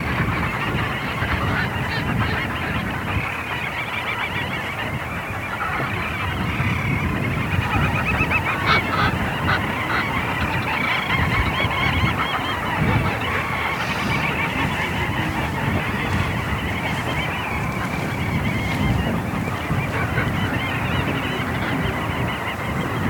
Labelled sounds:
Little Auk (Alle alle)
- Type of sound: song
- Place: Puppebu, Jan Mayen, Norway
- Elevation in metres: 60
- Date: 2022-06-03 10:00